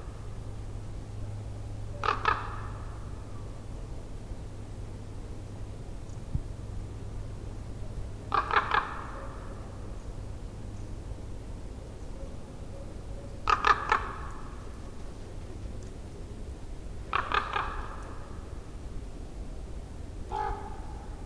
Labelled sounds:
Northern Raven (Corvus corax)